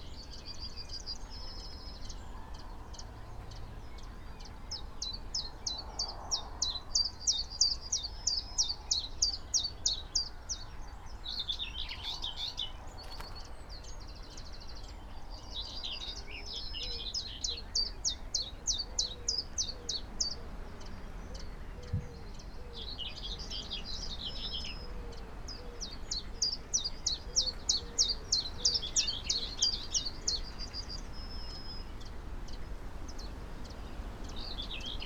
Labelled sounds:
Common Chiffchaff (Phylloscopus collybita)